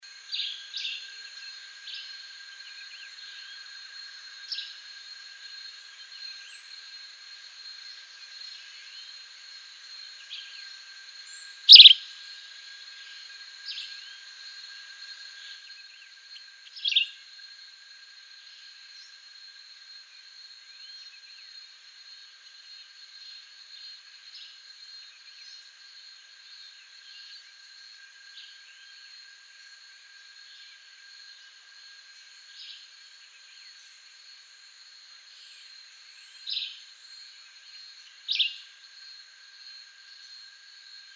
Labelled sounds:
Yellow-green Vireo (Vireo flavoviridis)
- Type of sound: song
- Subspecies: flavoviridis
- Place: Paval, Chiapas, Mexico
- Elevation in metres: 500
- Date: 2015-03-29 09:59
- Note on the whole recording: different individuals from the one recorded before (XC335122); mostly single notes; intermittent song